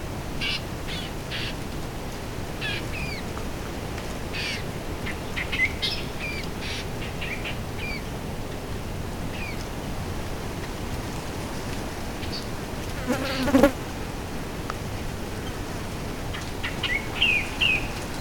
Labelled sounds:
Nauru Reed Warbler (Acrocephalus rehsei)
- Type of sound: call